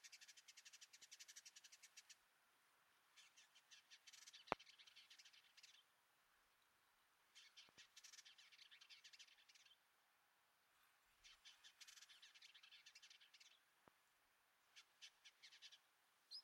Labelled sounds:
Village Indigobird (Vidua chalybeata)
- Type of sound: song